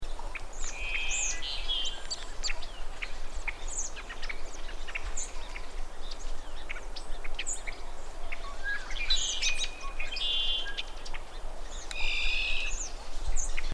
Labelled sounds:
Varied Thrush (Ixoreus naevius)
- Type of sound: call
- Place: Rocky Point Bird Observatory, Metchosin, Vancouver Island, BC, Canada
- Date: 2012-09-24 07:57